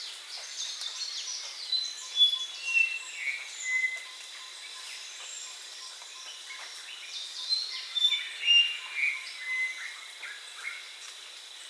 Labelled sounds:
Brown-throated Wattle-eye (Platysteira cyanea)
- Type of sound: song
- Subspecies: nyansae
- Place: Rondo Retreat, Kakamega Forest, Kakamega County, Kenya
- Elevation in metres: 1600
- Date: 2024-02-17 06:54